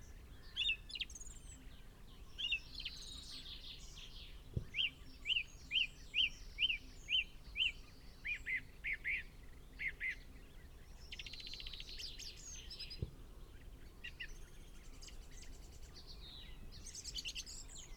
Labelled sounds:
Song Thrush (Turdus philomelos)
- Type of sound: song